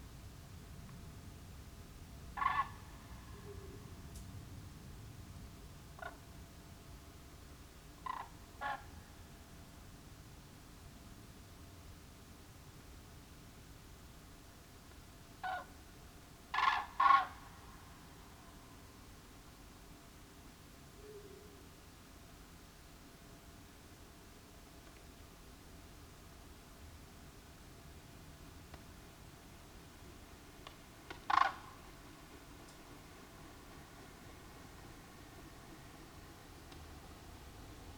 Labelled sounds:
Common Crane (Grus grus)
- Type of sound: nocturnal flight call